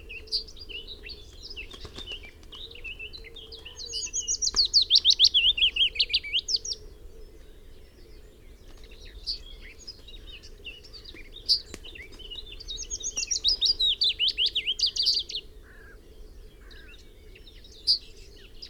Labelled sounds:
Willow Warbler (Phylloscopus trochilus)
- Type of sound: song